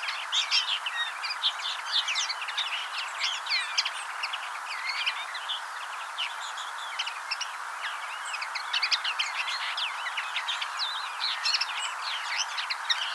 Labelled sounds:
Common Linnet (Linaria cannabina)